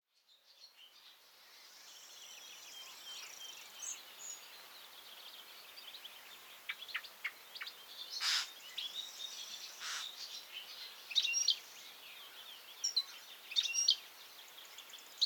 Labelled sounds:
European Goldfinch (Carduelis carduelis)
- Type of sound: call, song
- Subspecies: parva
- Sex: male
- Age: adult
- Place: Valle del Guadiato (near Villaviciosa de Córdoba), Córdoba, Andalucía, Spain
- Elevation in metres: 320
- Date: 2022-05-26
- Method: in the hand